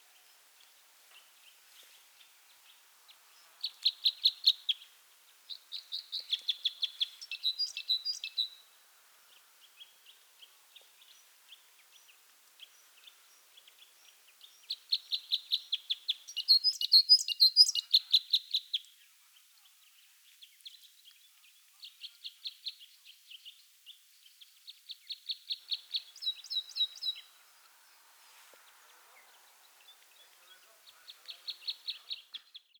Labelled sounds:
Red Crossbill (Loxia curvirostra)
- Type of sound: song